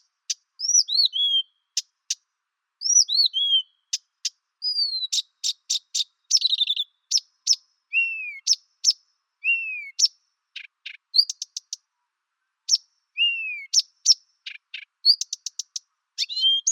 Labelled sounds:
Blyth's Reed Warbler (Acrocephalus dumetorum)
- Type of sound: song